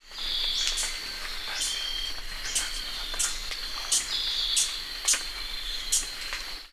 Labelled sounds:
Blue-fronted Lancebill (Doryfera johannae)
- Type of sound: call
- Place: Wild Sumaco Lodge, Cantón Archidona, Napo, Ecuador
- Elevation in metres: 1500
- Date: 2024-03-06 06:29